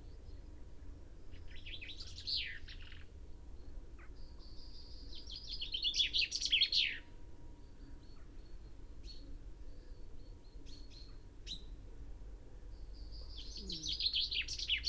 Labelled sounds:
Common Chaffinch (Fringilla coelebs)